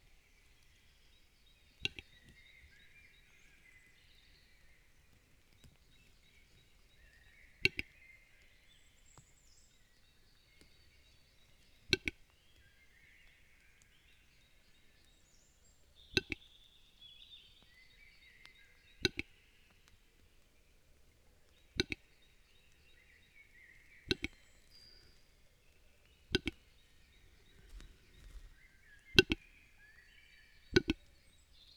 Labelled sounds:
Western Capercaillie (Tetrao urogallus)
- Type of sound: song